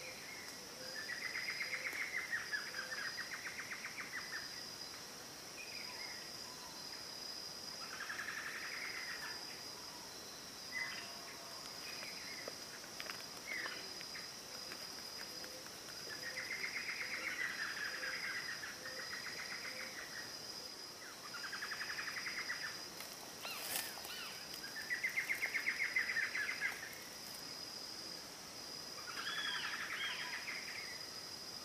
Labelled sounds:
Large-billed Antwren (Herpsilochmus longirostris)